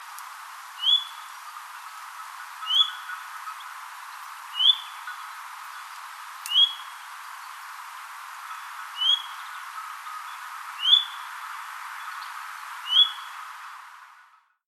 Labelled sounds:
Common Chaffinch (Fringilla coelebs)
- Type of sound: call
- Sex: male
- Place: Mortix, Serra de Tramuntana, Spain
- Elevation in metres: 340
- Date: 2017-03-12 17:30